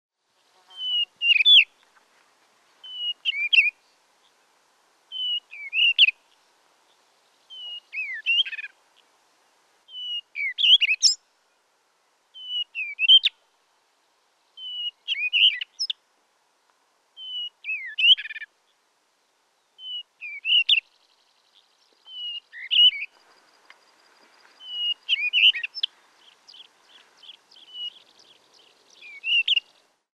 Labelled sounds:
Cape Robin-Chat (Cossypha caffra)
- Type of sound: song
- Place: Plains around Chelinda, Nyika NP, Malawi
- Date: 2017-12-09 15:30